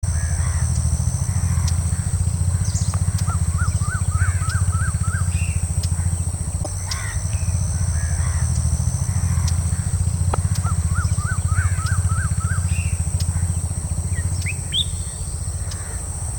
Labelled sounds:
Asian Koel (Eudynamys scolopaceus)
- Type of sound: song
- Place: Bardez (near Calangute), North Goa, Goa, India
- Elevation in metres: 10
- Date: 2013-12-01 05:30